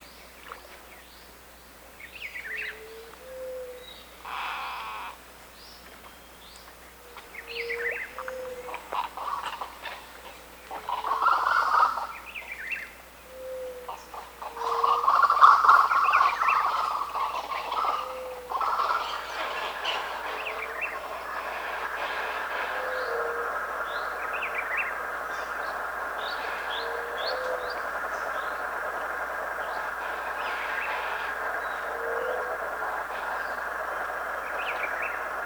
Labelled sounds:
Greater Ani (Crotophaga major)
- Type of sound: call, song
- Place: Finca Altamira, Vereda Guaracuara, San Luis de Palenque, Casanare, Colombia
- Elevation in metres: 170
- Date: 2012-07-14 09:30
- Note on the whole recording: Bosque galeria.Reference:OHM-JPLLPA1131